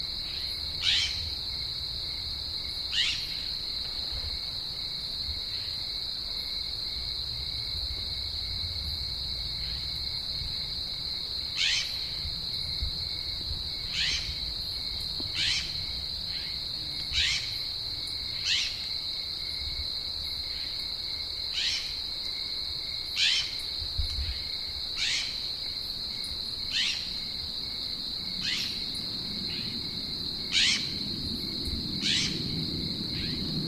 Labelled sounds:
California Scrub Jay (Aphelocoma californica)
- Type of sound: call
- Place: Big Santa Anita Canyon, San Gabriel Mountains, Los Angeles County, California, United States
- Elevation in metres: 600
- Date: 2016-09-23 18:49
- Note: Recorded in a deep canyon a the edge of chaparral after I played a spotted owl recording. The birds had been vocalizing spontaneously a couple of minutes earlier. The distance to the birds was roughly 40 meters. Equipment: Sony PCM-M10 and a Sennheiser ME67. Edits to the file: trimmed at the beginning